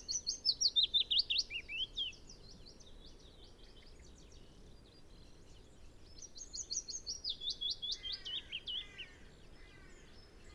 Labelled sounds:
Willow Warbler (Phylloscopus trochilus)
- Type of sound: song